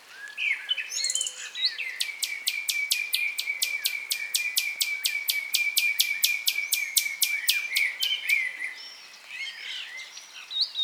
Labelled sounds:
Common Nightingale (Luscinia megarhynchos)
- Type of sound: song